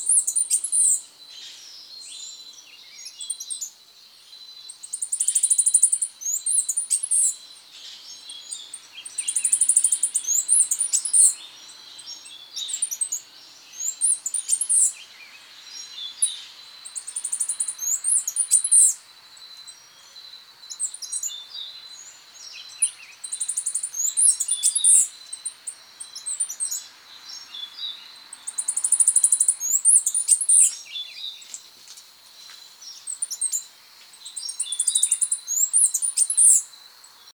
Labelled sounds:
Costa Rican Brushfinch (Arremon costaricensis)
- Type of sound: song